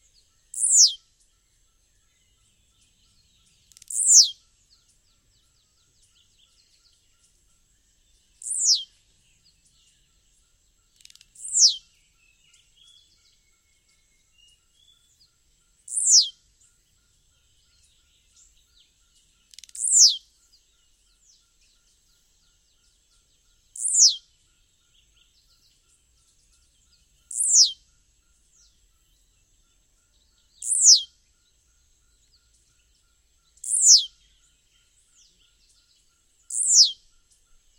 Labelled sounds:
Blue-black Grassquit (Volatinia jacarina)
- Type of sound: song